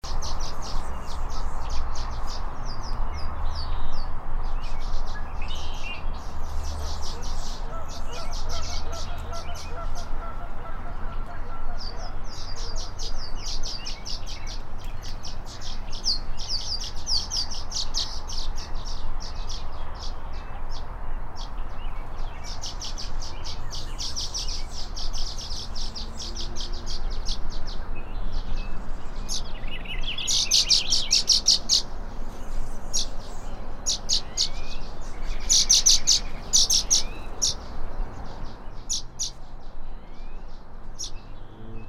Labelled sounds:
Violet-green Swallow (Tachycineta thalassina)